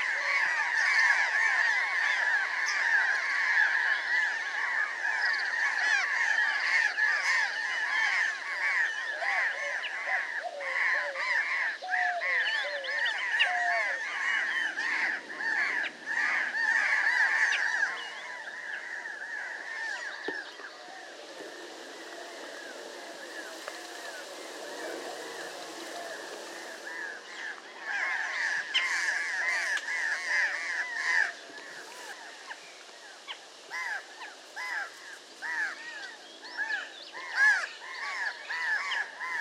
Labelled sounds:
Sinaloa Crow (Corvus sinaloae)
- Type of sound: call